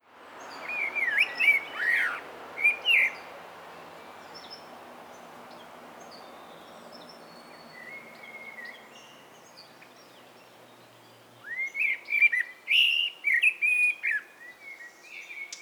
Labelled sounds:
Common Blackbird (Turdus merula)
- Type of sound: song
- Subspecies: cabrerae
- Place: Madeira, Madeira, Portugal
- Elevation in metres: 650
- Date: 2016-04-30 15:40